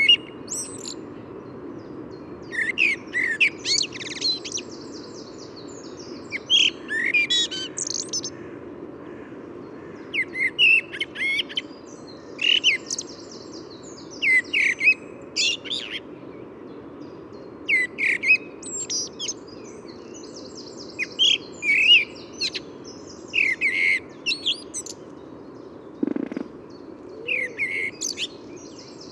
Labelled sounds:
Common Blackbird (Turdus merula)
- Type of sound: song